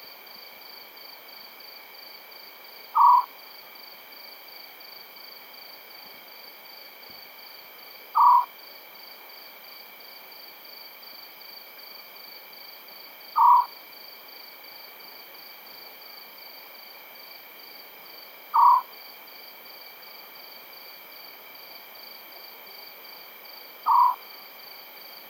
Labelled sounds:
African Scops Owl (Otus senegalensis)
- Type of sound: song